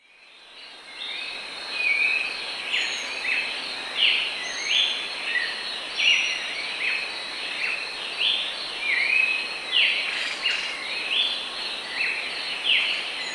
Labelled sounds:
Horsfield's Babbler (Malacocincla sepiaria)
- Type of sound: song
- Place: Gunung Halimun NP, West Java, Indonesia
- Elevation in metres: 1300
- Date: 2015-02-18 06:00